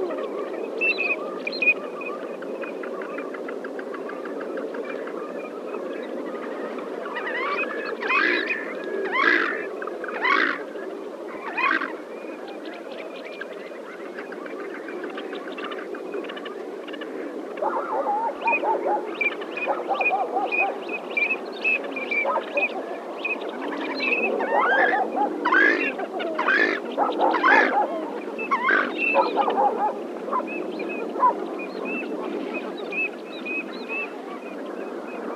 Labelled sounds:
Giant Coot (Fulica gigantea)
- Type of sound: call